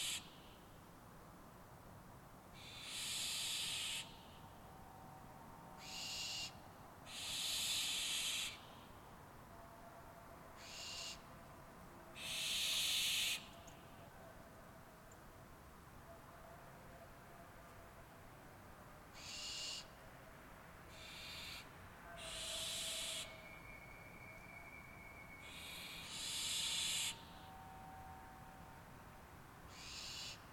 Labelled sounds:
Western Barn Owl (Tyto alba)